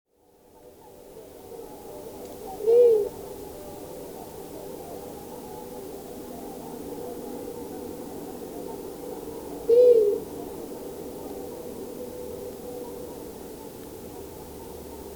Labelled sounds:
Long-eared Owl (Asio otus)
- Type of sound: call
- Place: Ejstrupholm, Ikast-Brande Municipality, Central Denmark Region, Denmark
- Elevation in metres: 80
- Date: 2023-03-17 19:08